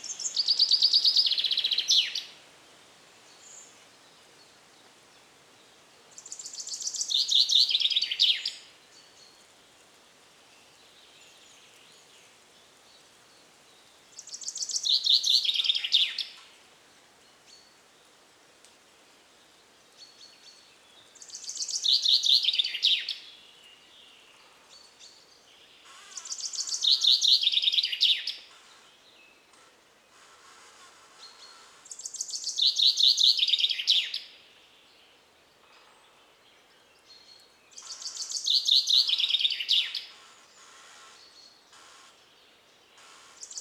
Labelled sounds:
Common Chaffinch (Fringilla coelebs)
- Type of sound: song